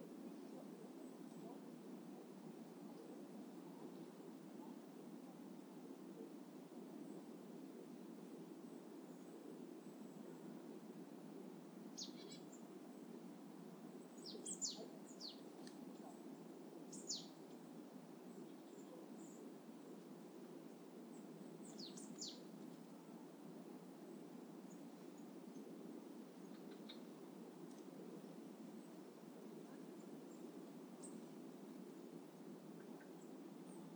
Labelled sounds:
Marsh Tit (Poecile palustris)